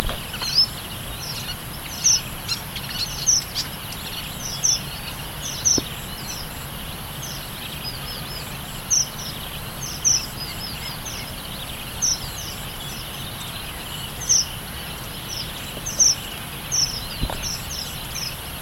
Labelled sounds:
Red Avadavat (Amandava amandava)
- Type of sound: call
- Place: Lat Krabang, Thailand
- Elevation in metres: 0
- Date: 2019-05-17 07:30